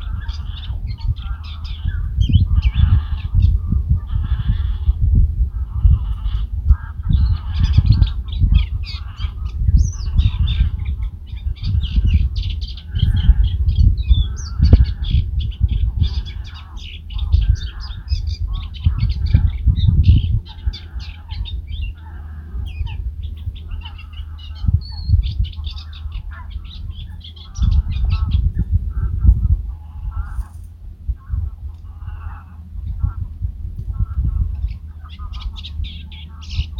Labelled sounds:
Moustached Warbler (Acrocephalus melanopogon)
- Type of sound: song